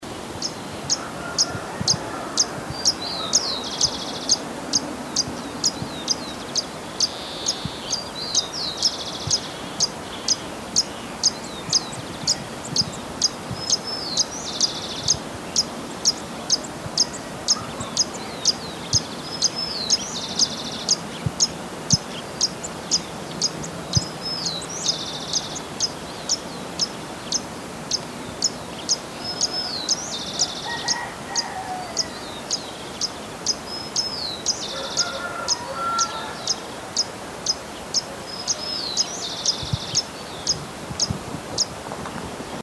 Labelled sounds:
Sparkling Violetear (Colibri coruscans)
- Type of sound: song
- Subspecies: coruscans
- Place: Salta: 1 km S Incahuasi, RN 51, Argentina
- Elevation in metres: 2240
- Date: 2022-12-23 06:25